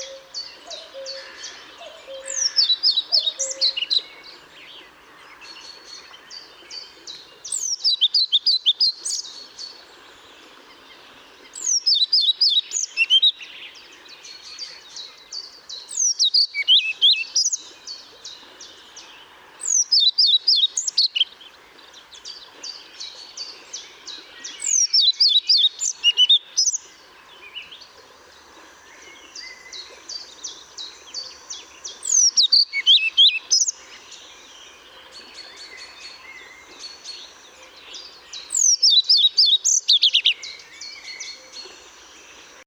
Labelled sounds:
European Pied Flycatcher (Ficedula hypoleuca)
- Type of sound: song